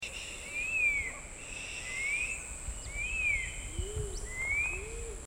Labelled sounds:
Grey-headed Cuckooshrike (Edolisoma schisticeps)
- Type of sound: song
- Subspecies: poliopsa
- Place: km 17 Kiunga-Tabubil road, Western Province, Papua New Guinea
- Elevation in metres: 70
- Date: 1996-08-06
- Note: Reference: NG2: 41:15-41:22